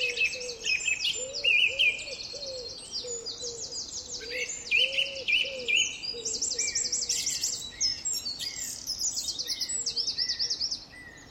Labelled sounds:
Song Thrush (Turdus philomelos)
- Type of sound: song